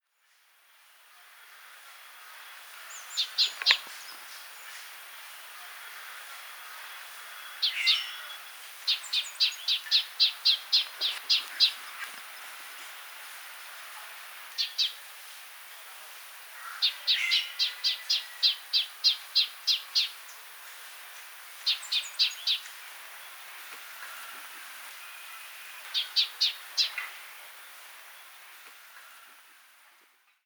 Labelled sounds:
Splendid Sunbird (Cinnyris coccinigastrus)
- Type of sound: call
- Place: Bissau, Bissau, Guinea-Bissau
- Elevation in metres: 30
- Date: 2020-01-23 09:11